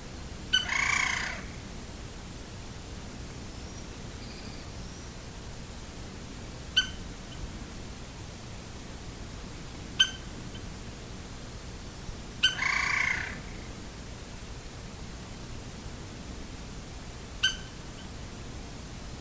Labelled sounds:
Lineated Woodpecker (Dryocopus lineatus)